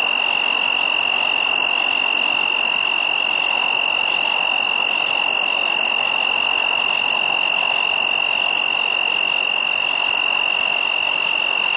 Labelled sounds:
Broad-winged Tree Cricket (Oecanthus latipennis)
- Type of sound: calling song